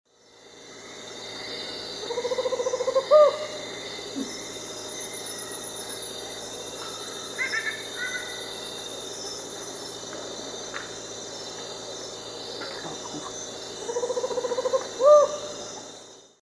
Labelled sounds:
Tropical Screech Owl (Megascops choliba)
- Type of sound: song
- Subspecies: cruciger
- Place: Sucumbíos: 'La Selva Jungle Lodge', n bank Río Napo, Ecuador
- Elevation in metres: 220
- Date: 1998-07-12